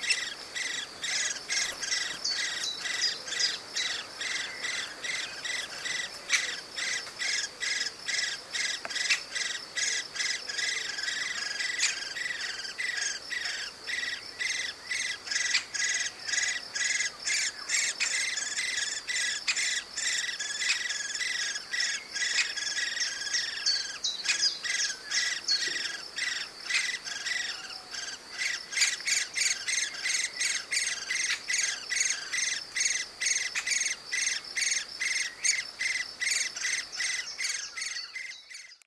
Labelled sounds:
Great Spotted Woodpecker (Dendrocopos major)